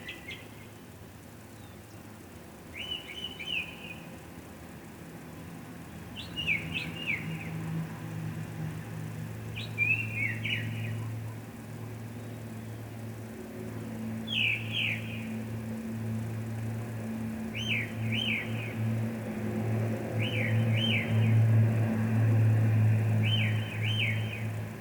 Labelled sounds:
Tropical Mockingbird (Mimus gilvus)
- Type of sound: song